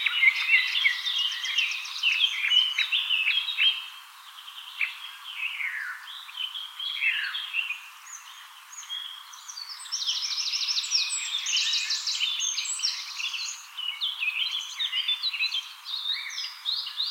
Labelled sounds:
Song Thrush (Turdus philomelos)
- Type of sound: song